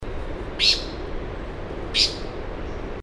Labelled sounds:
Pale-browed Treehunter (Cichlocolaptes leucophrus)
- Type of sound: call
- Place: Serra dos Orgaos National Park. Teresopolis, Brazil
- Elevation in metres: 1200
- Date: 2008-11-12 12:53